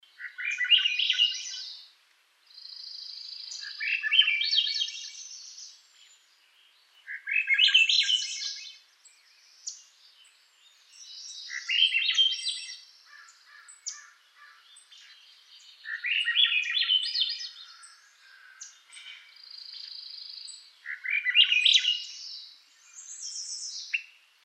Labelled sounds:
Swainson's Thrush (Catharus ustulatus)
- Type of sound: call, song
- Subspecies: swainsoni
- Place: Meziadin Lake Provincial Park, British Columbia, Canada
- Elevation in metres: 260
- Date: 2014-06-25 06:54